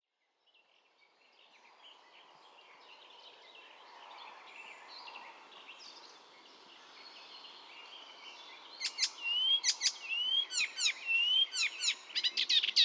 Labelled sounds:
Icterine Warbler (Hippolais icterina)
- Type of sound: imitation, song, mimicry/imitation
- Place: Sandemar, Sweden
- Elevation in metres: 10
- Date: 2022-05-29 09:00